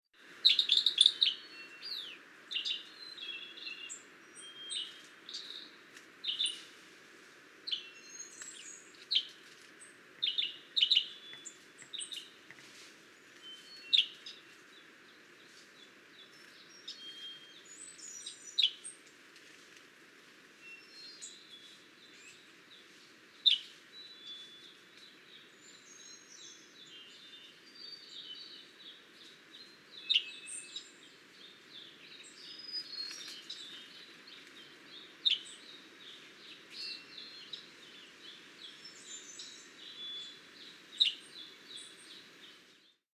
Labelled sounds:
Long-tailed Silky-flycatcher (Ptiliogonys caudatus)
- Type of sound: call
- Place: Providencia road, Cerro de la Muerte, San José, Costa Rica
- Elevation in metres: 2700
- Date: 2010-03-18 16:40